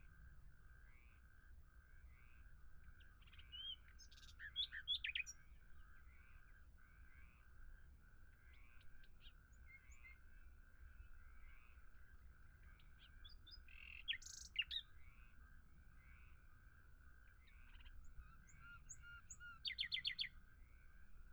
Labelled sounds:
Common Nightingale (Luscinia megarhynchos)
- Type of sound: song